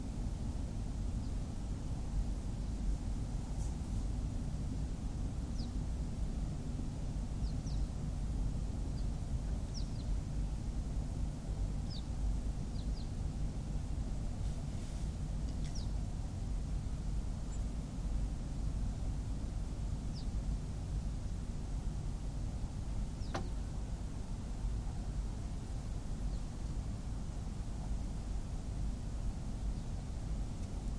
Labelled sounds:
Western Yellow Wagtail (Motacilla flava)
- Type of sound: nocturnal flight call
- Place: Saint-Avertin, Indre-et-Loire, Centre-Val de Loire, France
- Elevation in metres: 80
- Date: 2020-09-11 04:29